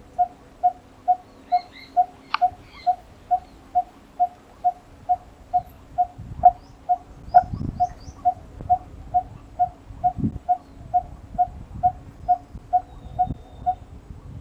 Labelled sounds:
Coppersmith Barbet (Psilopogon haemacephalus)
- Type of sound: song